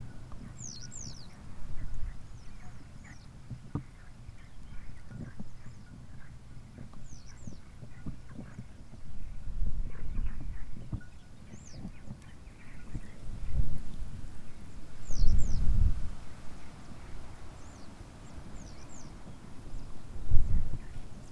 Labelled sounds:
Western Yellow Wagtail (Motacilla flava)
- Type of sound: call
- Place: Cotelo, Portugal
- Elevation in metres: 1000
- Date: 2022-06-18 10:44